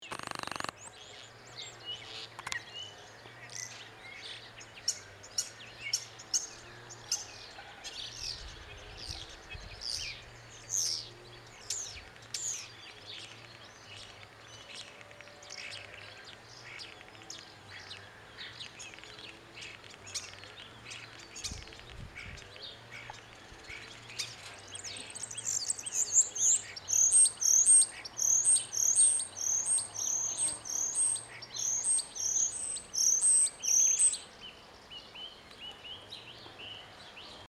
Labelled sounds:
Common Starling (Sturnus vulgaris)
- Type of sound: song
- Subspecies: vulgaris
- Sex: male
- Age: adult
- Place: Toky, Pidvolochys'kyi district, Ternopil's'ka oblast, Ukraine
- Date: 2021-06-05 14:03